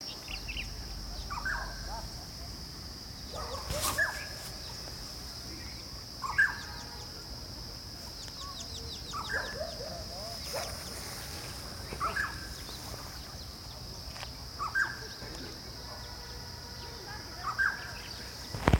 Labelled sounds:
Rusty-cheeked Scimitar Babbler (Erythrogenys erythrogenys)
- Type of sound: song
- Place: Bhimtal, Nainital, Uttarakhand, India
- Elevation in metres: 1300
- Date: 2018-10-16 07:30